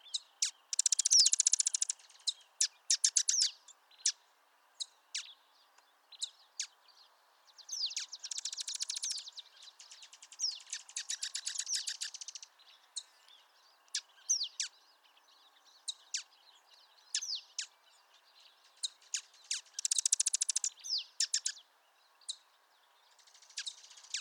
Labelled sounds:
Striped Sparrow (Oriturus superciliosus)
- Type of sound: call